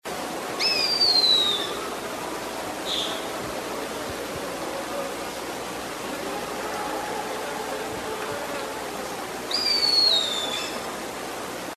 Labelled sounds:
Short-tailed Hawk (Buteo brachyurus)
- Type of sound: flight call, two differents flight calls
- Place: Mata das Cobras, Us. Trapiche, Sirinhaém, Pernambuco, Brazil
- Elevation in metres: 20
- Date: 2006-11-25